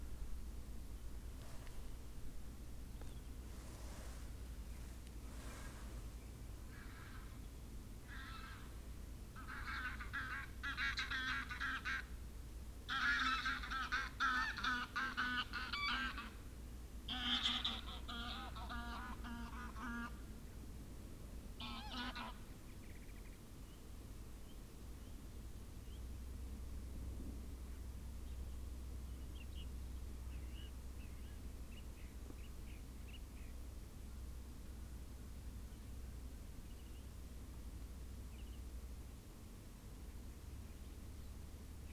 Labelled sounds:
Greylag Goose (Anser anser)
- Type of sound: flight call
- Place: Dervaig, Argyll and Bute, Scotland, United Kingdom
- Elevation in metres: 0
- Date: 2013-04-19 21:21
- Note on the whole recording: Greylag flight call ... not filtered ... parabolic ... bird flying in